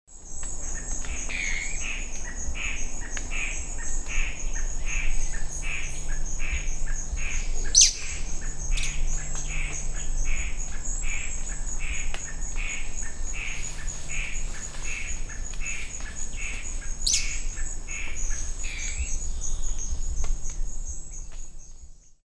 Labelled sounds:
Dusky-throated Antshrike (Thamnomanes ardesiacus)
- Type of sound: call
- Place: Guyana Trail, Bolívar, Venezuela
- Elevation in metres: 170
- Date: 2007-01-02 13:30
- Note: The two loud squeaks at 0:07 and 0:16. ID thanks to Dan Lane